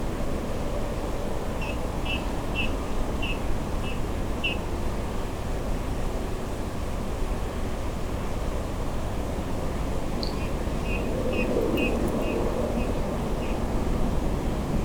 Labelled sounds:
Water Rail (Rallus aquaticus)
- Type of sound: flight call, nocturnal flight call
- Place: Great Britain (near Winchester), Hampshire, England, United Kingdom
- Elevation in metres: 40
- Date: 2020-05-27 03:07